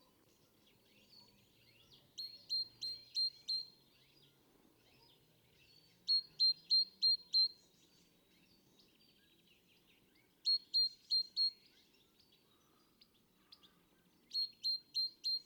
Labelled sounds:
Great Tit (Parus major)
- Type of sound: song